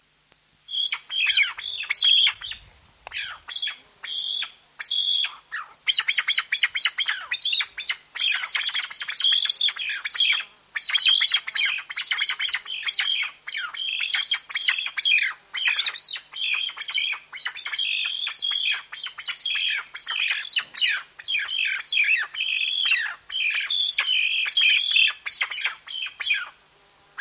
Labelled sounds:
Szechenyi's Monal-Partridge (Tetraophasis szechenyii)
- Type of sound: song
- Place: Qinghai; Nanqian Forest, China
- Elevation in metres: 4100
- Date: 2005-06-14
- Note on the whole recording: Previously published on AVoCet as AV4333. Certainty: not specifically indicated; recordist normally sees birds recorded and indicates if any question. GPS: Threatened Birds of Asia. Habitat: the edge of spruce forest, very steep slope